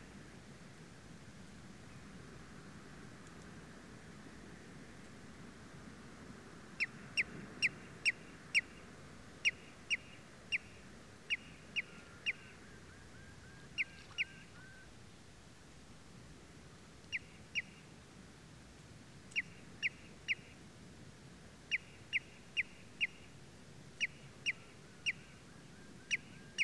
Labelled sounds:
Common Redshank (Tringa totanus)
- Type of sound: alarm call